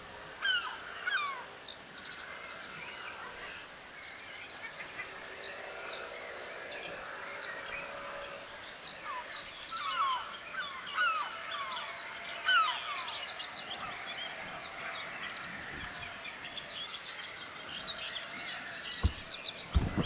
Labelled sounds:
River Warbler (Locustella fluviatilis)
- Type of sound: song